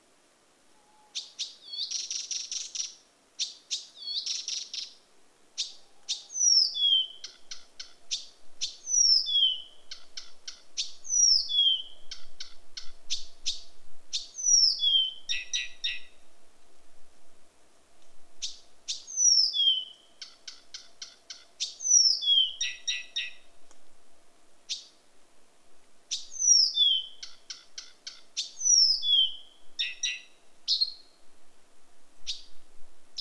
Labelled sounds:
Blyth's Reed Warbler (Acrocephalus dumetorum)